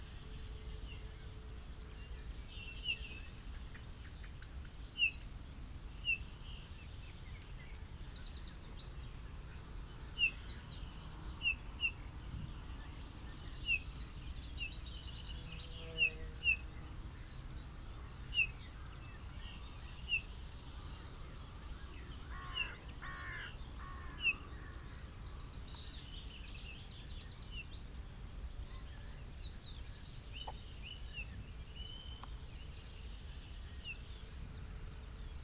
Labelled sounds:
Eurasian Bullfinch (Pyrrhula pyrrhula)
- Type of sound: call
- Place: Ryedale District (near West Lutton), North Yorkshire, England, United Kingdom
- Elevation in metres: 100
- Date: 2017-06-13 06:28
- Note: Bullfinch call ... not filtered ... open lavalier mics clipped to a sandwich box ... background noise ... time edited from longer recording